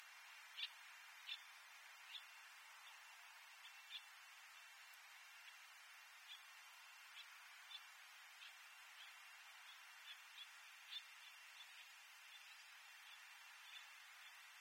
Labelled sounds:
Little Tern (Sternula albifrons)
- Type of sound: nocturnal flight call
- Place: Bremerhaven, Bremen, Germany
- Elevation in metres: 10
- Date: 2023-06-16 02:00